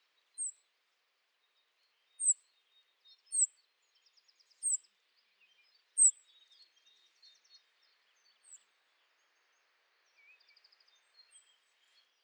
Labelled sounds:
Rock Bunting (Emberiza cia)
- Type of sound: call, flight call
- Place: Le Reposoir, Haute-Savoie, Auvergne-Rhône-Alpes, France
- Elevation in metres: 1400
- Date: 2020-06-15 07:30